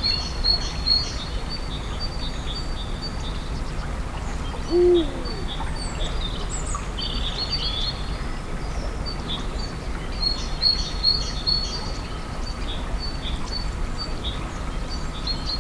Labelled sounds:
Eurasian Eagle-Owl (Bubo bubo)
- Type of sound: song